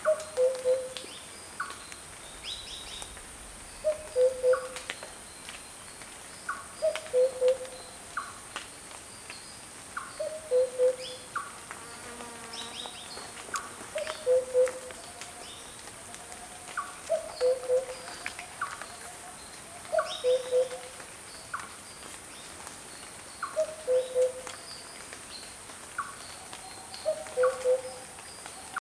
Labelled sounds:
Sunda Cuckoo (Cuculus lepidus)
- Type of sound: song